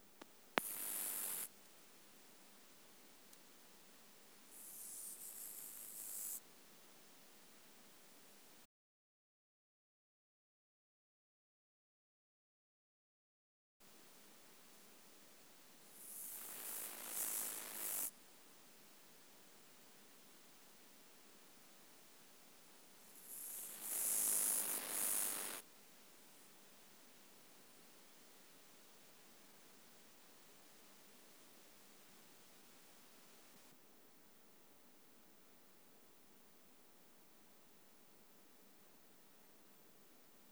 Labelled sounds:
Aeropedellus variegatus
- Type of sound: calling song